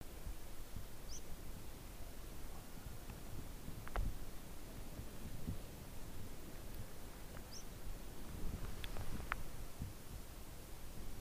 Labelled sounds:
Water Pipit (Anthus spinoletta)
- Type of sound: flight call
- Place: Gmina Secemin (near Koniecpol), częstochowski, śląskie, Poland
- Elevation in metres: 240
- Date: 2019-11-03 08:30